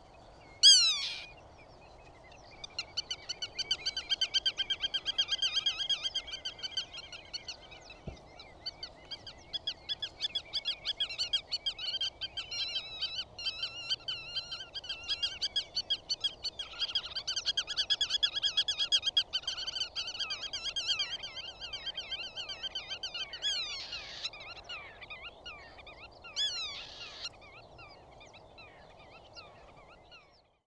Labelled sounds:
Black-tailed Godwit (Limosa limosa)